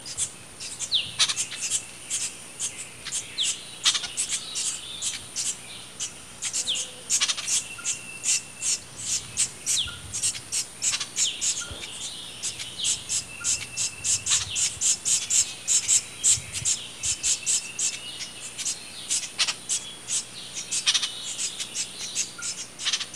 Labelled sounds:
Spotted Wren (Campylorhynchus gularis)
- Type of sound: call
- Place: El Naranjo area, San Luis Potosí, Mexico
- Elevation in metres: 200
- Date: 2000-06-06 11:00
- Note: ID certainty 100%. (Archiv. tape 104 side B track 21 seq. B)